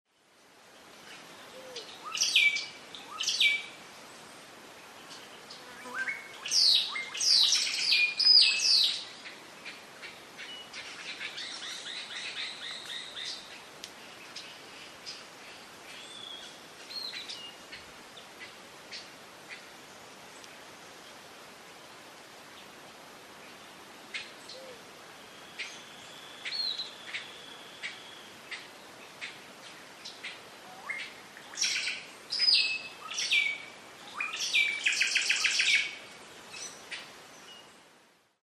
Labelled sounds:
Scrub Blackbird (Dives warczewiczi)
- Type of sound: song
- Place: La Victoria (near Simoras), Macara, Loja, Ecuador
- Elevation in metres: 550
- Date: 2021-10-22 07:00